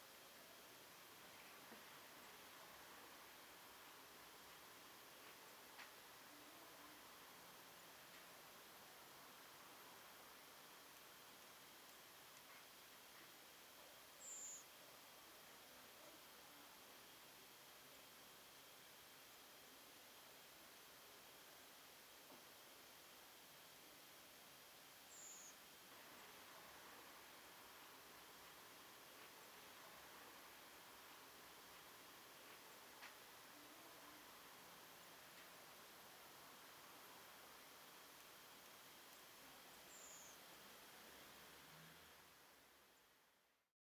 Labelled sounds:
Redwing (Turdus iliacus)
- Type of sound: nocturnal flight call